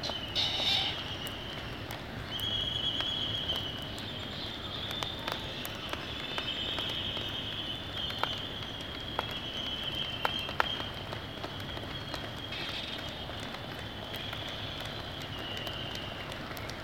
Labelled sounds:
Laysan Albatross (Phoebastria immutabilis)